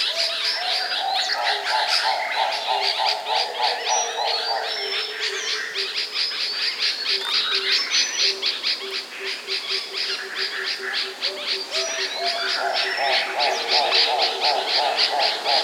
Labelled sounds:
Livingstone's Turaco (Tauraco livingstonii)
- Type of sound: song